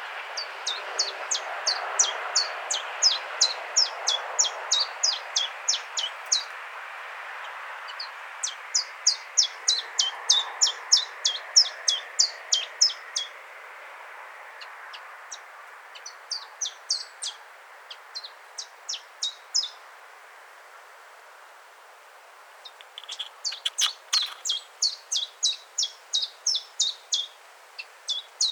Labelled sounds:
Common Chiffchaff (Phylloscopus collybita)
- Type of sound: subsong